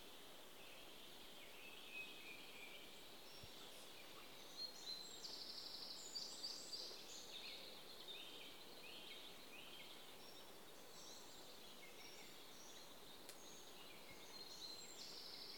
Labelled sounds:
Black Stork (Ciconia nigra)